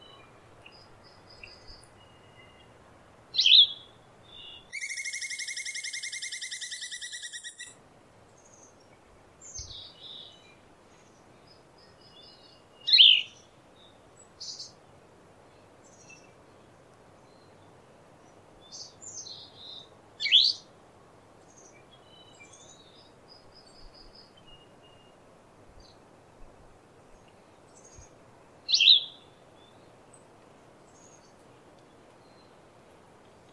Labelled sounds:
Cassin's Vireo (Vireo cassinii)
- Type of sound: song
- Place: Manzanita Lake, Lassen National Park, California, United States
- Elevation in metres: 1800
- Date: 2017-07-08 08:00